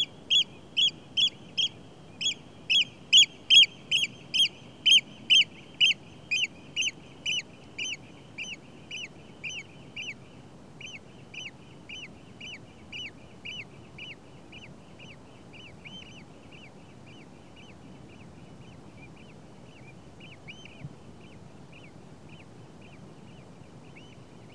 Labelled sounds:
Eurasian Oystercatcher (Haematopus ostralegus)
- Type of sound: nocturnal flight call